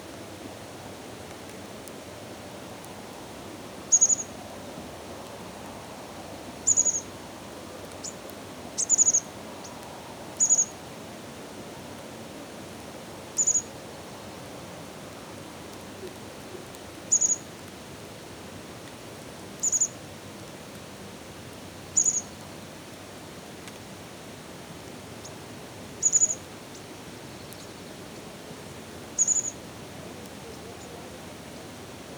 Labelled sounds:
American Bushtit (Psaltriparus minimus)
- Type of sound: song